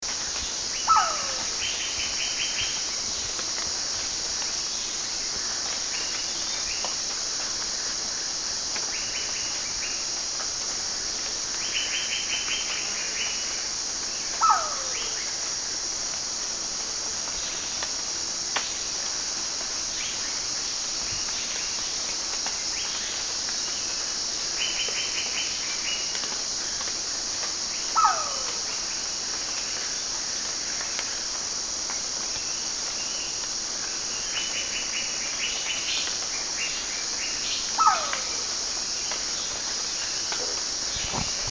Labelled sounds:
Malayan Banded Pitta (Hydrornis irena)
- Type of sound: song (?male)
- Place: Pahang; Deerland, Malaysia
- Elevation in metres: 35
- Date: 2009-11-14 08:20
- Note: Bird not seen so sex not determined but either the same bird as XC96401-2 or its mate. I suspect this cut is the male.. In mature tall lowland forest